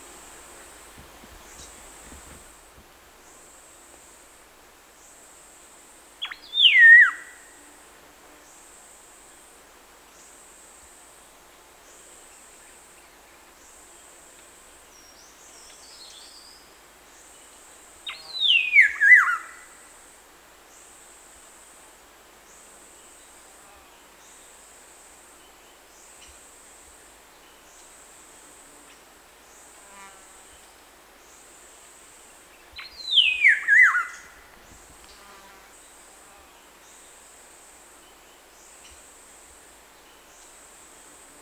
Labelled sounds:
Maroon Oriole (Oriolus traillii)
- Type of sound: song